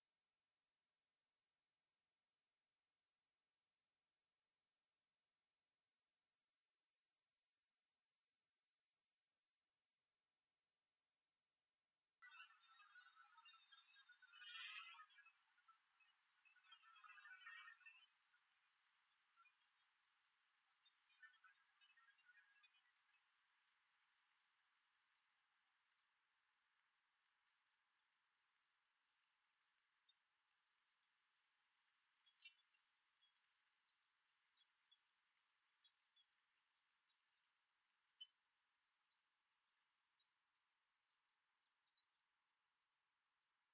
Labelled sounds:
Olive-backed Sunbird (Cinnyris jugularis)
- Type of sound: call